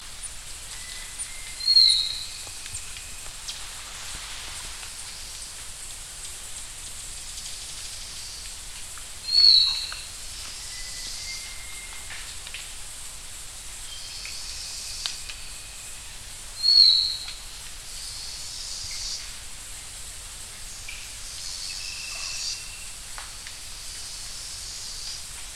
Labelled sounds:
Peruvian Antpitta (Grallaricula peruviana)
- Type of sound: song
- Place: San Isidro lodge, Napo, Ecuador
- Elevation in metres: 1800
- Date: 2006-02-21 17:30
- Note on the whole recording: ID certainty 100%. (Archiv. tape 194 side B track 2 seq. A)